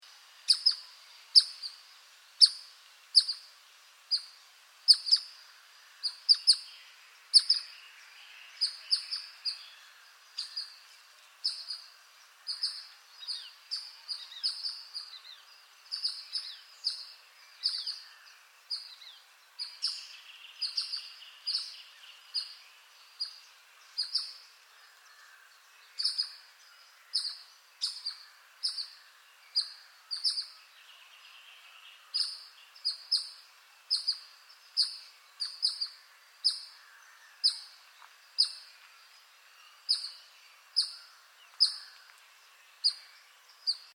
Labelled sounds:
Yellow-billed Babbler (Argya affinis)
- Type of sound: call, song
- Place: Bommayapalayam, Villupuram, Tamil Nadu, India
- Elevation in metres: 50
- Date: 2016-12-26 07:30
- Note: this bird is moving all the time! L'oiseau change souvent de place